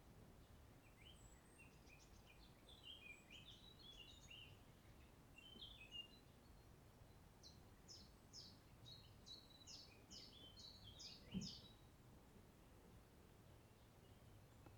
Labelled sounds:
Common Chiffchaff (Phylloscopus collybita)